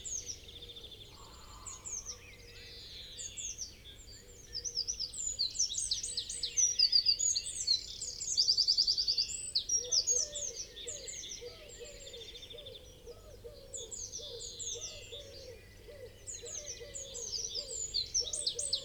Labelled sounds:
Eurasian Wren (Troglodytes troglodytes)
- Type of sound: song